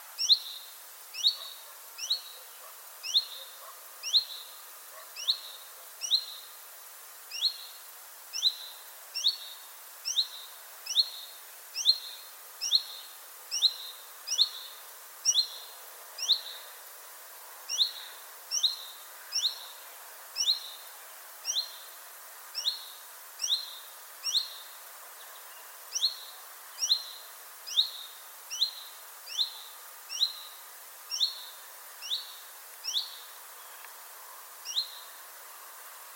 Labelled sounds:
Common Chiffchaff (Phylloscopus collybita)
- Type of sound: call
- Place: Pinhal da Gelfa (near Vila Praia de Âncora), Caminha, Viana do Castelo, Portugal
- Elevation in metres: 10
- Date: 2021-12-18 17:13